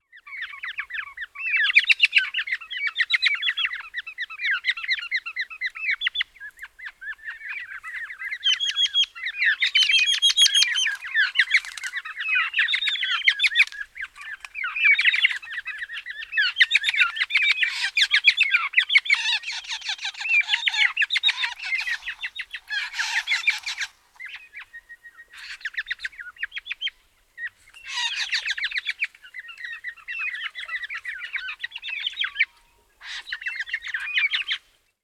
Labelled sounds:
Chestnut-crowned Babbler (Pomatostomus ruficeps)
- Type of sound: call
- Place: Bowra Station, near Cunnamulla, Queensland, Australia
- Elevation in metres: 200
- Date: 2018-08-20 08:30